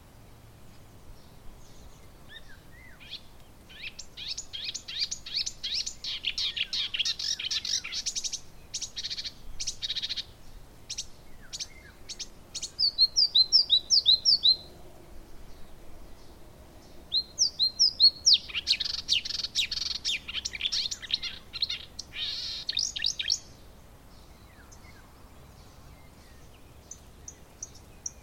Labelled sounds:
Marsh Warbler (Acrocephalus palustris)